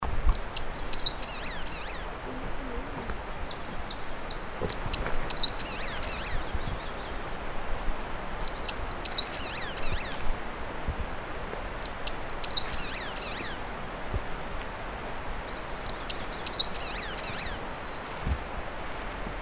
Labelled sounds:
Grey-sided Bush Warbler (Cettia brunnifrons)
- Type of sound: call
- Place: Koshala. Trongsa, Bhutan
- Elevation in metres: 1200
- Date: 2019-02-22 10:00